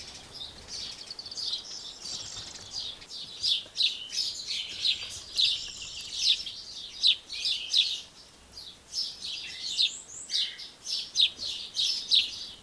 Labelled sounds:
House Sparrow (Passer domesticus)